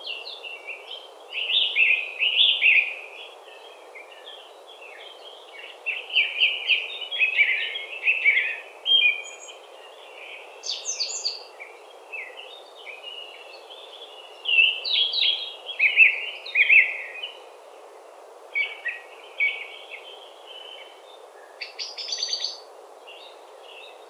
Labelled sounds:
Song Thrush (Turdus philomelos)
- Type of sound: song